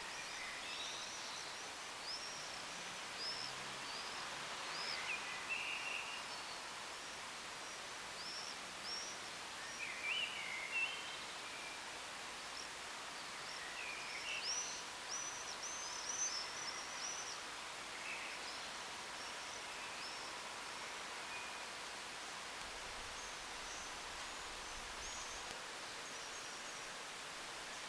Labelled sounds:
Common Swift (Apus apus)